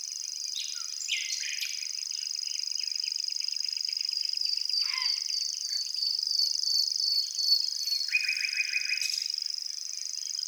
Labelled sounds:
Common Grasshopper Warbler (Locustella naevia)
- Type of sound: song